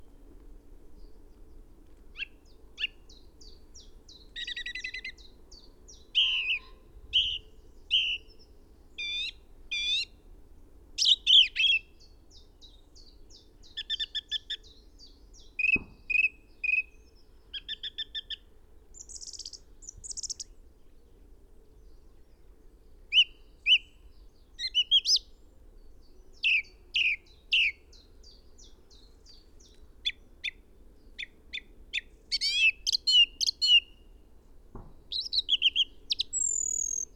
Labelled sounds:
Song Thrush (Turdus philomelos)
- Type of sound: call
- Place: Ryedale District (near West Lutton), North Yorkshire, England, United Kingdom
- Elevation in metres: 100
- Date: 2017-04-11 08:06